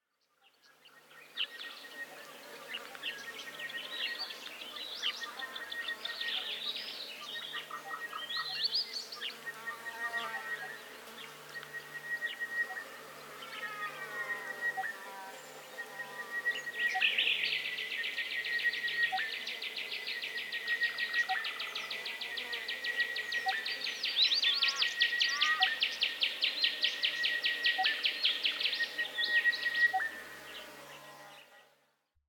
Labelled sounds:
Crested Bellbird (Oreoica gutturalis)
- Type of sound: song
- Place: Hillston, New South Wales, Australia
- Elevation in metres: 120
- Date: 2013-10-02 10:00